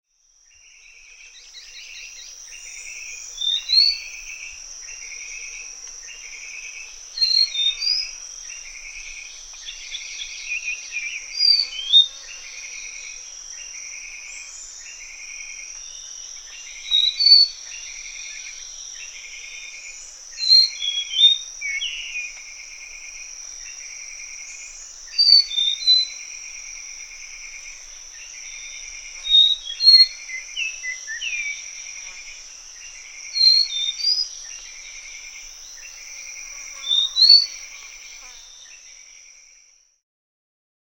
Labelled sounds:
Furtive Flycatcher (Ficedula disposita)
- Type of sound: song
- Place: Hamut, Baliuag, Sierra Madre Mountains, Luzon, Philippines
- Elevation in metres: 800